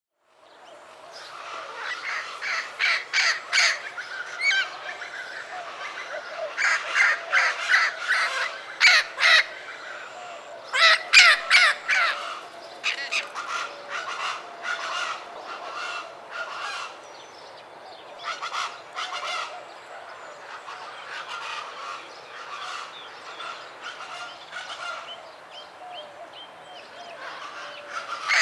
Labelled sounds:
Red-crowned Amazon (Amazona viridigenalis)
- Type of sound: call
- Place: Valley Nature Center, Weslaco, Hidalgo County, Texas, United States
- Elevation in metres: 30
- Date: 2015-05-14 08:11
- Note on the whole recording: three on telephone wire